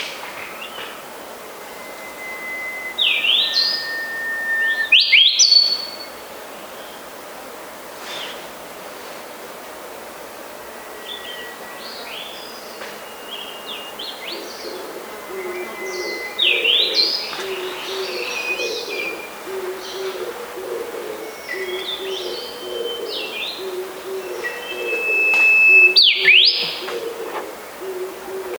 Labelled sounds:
Brown-flanked Bush Warbler (Horornis fortipes)
- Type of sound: song